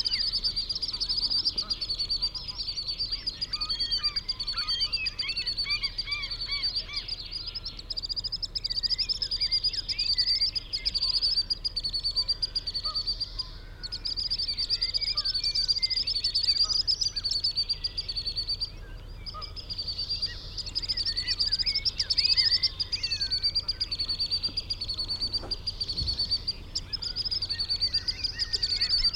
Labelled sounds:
Common Sandpiper (Actitis hypoleucos)